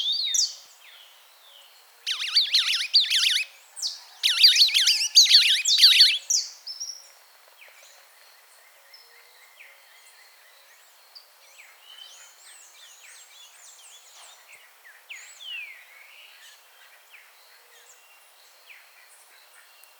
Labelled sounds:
Rusty-margined Flycatcher (Myiozetetes cayanensis)
- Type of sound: song